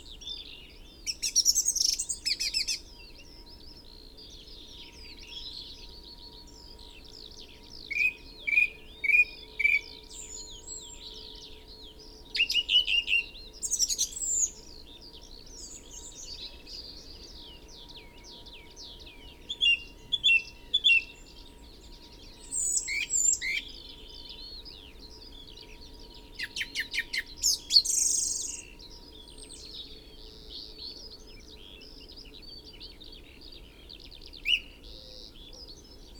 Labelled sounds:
Song Thrush (Turdus philomelos)
- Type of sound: song